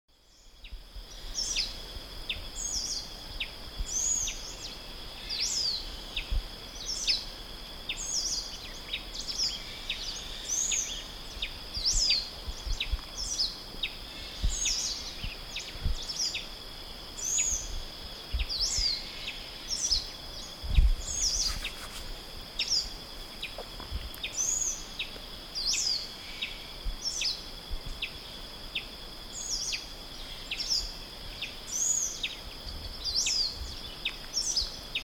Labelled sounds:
White-naped Brushfinch (Atlapetes albinucha)
- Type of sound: song
- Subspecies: griseipectus
- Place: Fince de Santa Theresa del Mogoton, Nueva Segovia, Nicaragua
- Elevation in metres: 1500
- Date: 2016-06-05 06:00
- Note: Singing in montane Pine-Oak forest